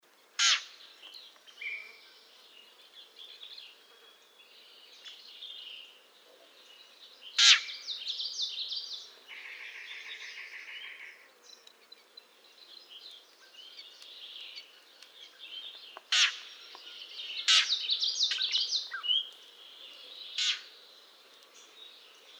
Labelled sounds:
Yellow-breasted Chat (Icteria virens)
- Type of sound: rasp call
- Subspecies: auricollis
- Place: San Bernardino National Wildlife Refuge, Cochise County, Arizona, United States
- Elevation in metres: 1100
- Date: 2015-05-10 09:32